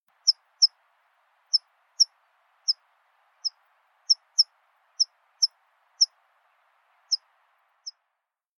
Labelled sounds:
Water Pipit (Anthus spinoletta)
- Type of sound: alarm call
- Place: Innertkirchen, Oberhasli, Bern, Switzerland
- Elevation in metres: 1800
- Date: 2017-05-28 06:30